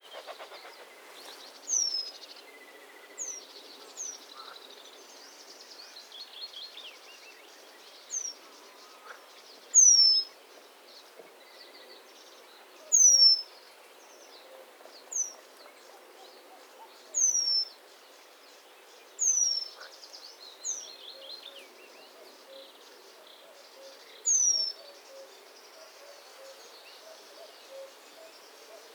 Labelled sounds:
Eurasian Penduline Tit (Remiz pendulinus)
- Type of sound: call
- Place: Vorpommern-Greifswald (near Ziethen), Mecklenburg-Vorpommern, Germany
- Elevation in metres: 0
- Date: 2022-06-09 09:00